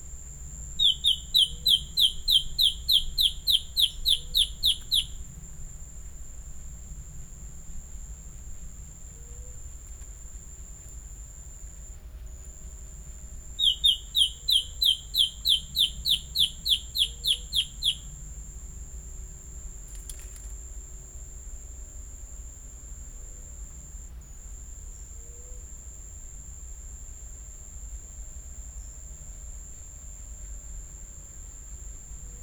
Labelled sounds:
Bare-crowned Antbird (Gymnocichla nudiceps)
- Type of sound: song
- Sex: male
- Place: Rio Carti, Guna Yala, Panama
- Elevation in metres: 10
- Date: 2017-09-19 09:53
- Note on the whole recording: I first recorded this antbird without playback (XC387088). Here, after playback, he came closer (within 3.5 m), into view, and sang more frequently than before playback. I made no sound modifications to the recording